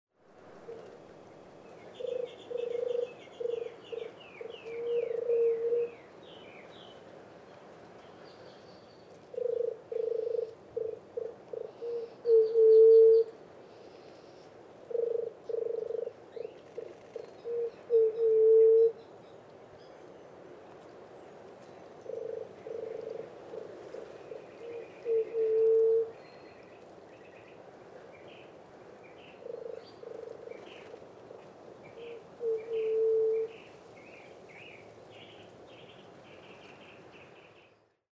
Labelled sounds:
White-tipped Dove (Leptotila verreauxi)
- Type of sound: song
- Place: Laguna Atascosa NWR, Cameron Co., Texas, United States
- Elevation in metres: 0
- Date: 2015-05-24 15:04
- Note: presumed male puffing up and chasing presumed female